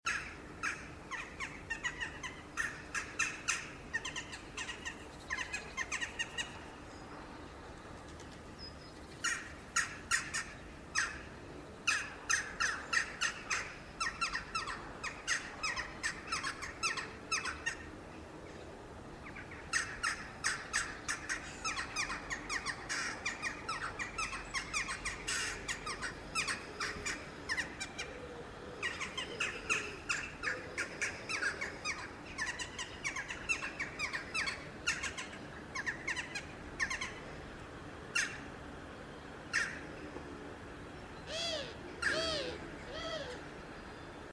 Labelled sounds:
Western Jackdaw (Coloeus monedula)
- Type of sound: call
- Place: Genneper Parken, Eindhoven, Noord-Brabant, Netherlands
- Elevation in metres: 20
- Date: 2018-06-15 07:53